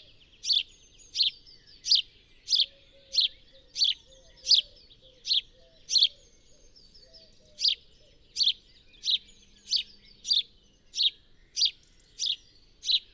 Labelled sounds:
House Sparrow (Passer domesticus)
- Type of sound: call